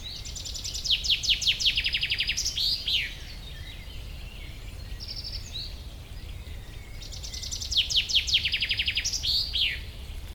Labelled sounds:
Common Chaffinch (Fringilla coelebs)
- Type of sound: song